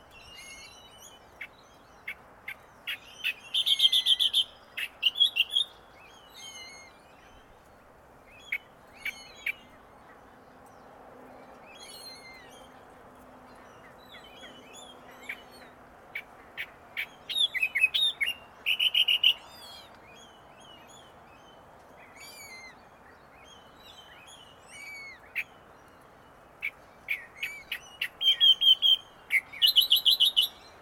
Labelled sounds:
Australian Reed Warbler (Acrocephalus australis)
- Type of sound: song